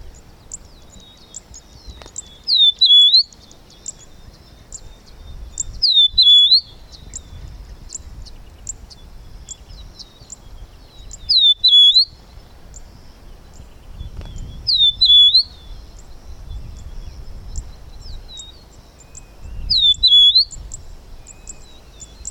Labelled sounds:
Rufous-naped Lark (Mirafra africana)
- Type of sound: call